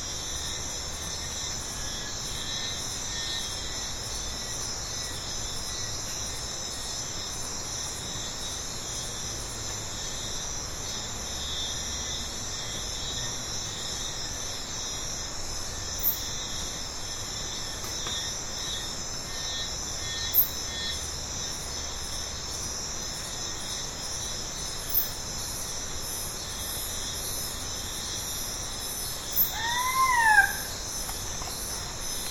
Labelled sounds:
Black-and-white Owl (Strix nigrolineata)
- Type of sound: call